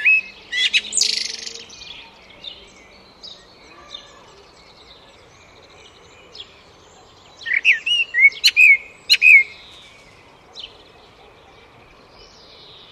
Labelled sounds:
Common Blackbird (Turdus merula)
- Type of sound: song